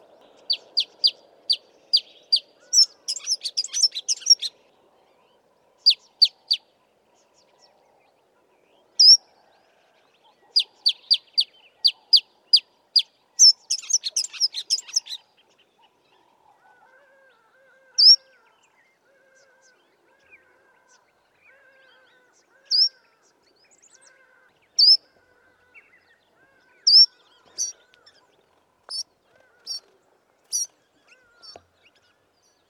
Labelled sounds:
Malachite Sunbird (Nectarinia famosa)
- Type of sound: song
- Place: Raymond Mhlaba Local Municipality (near Leevdrift), Amatole, Eastern Cape, South Africa
- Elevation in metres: 600
- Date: 2021-07-04 12:00